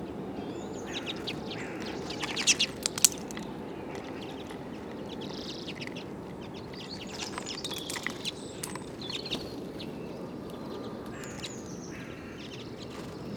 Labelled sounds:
Common Redpoll (Acanthis flammea)
- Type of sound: alarm call, call, flight call, song
- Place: Marly-le-Roi, Yvelines, Île-de-France, France
- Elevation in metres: 130
- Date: 2018-03-17 09:00